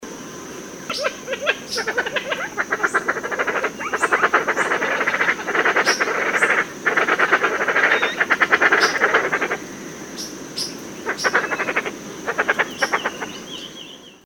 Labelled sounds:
Chaco Chachalaca (Ortalis canicollis)
- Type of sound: song
- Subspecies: pantanalensis
- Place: Pousada Araras, Pantanal, MT, Brazil
- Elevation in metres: 120
- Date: 2003-12-04 08:52
- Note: Araras Eco Lodge. Seasonally flooded cerrado converted to pasture and gallery forest. In the background Yacare Caiman (Caiman yacare)